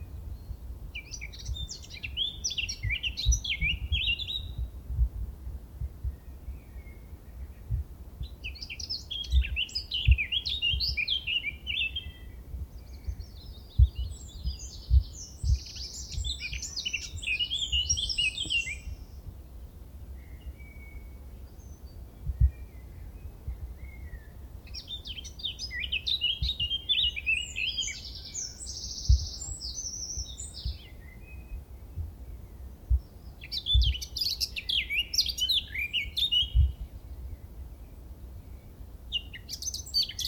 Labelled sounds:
Eurasian Blackcap (Sylvia atricapilla)
- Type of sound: song
- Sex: male
- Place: Wadden Sea National Park (near Rømø), Tønder Municipality, Region of Southern Denmark, Denmark
- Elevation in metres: 0
- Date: 2021-07-16 10:00